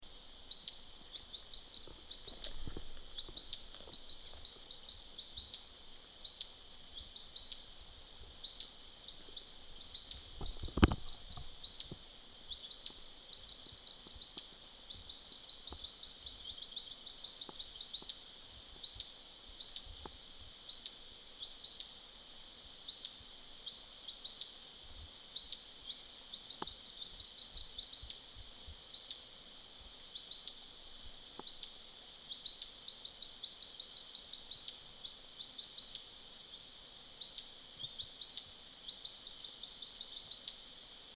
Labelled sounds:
Rough-legged Tyrannulet (Phyllomyias burmeisteri)
- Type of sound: song
- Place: Monte Alegre, Telêmaco Borba, Paraná, Brazil
- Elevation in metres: 850
- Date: 2012-03-24 16:00
- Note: FNJV 29479 - Casa da Floresta